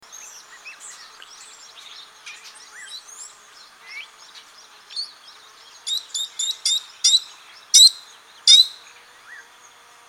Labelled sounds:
Brown-headed Parrot (Poicephalus cryptoxanthus)
- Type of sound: call
- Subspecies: tanganyikae
- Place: Mvuu, Liwonde, Malawi
- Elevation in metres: 480
- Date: 2015-12-07 08:31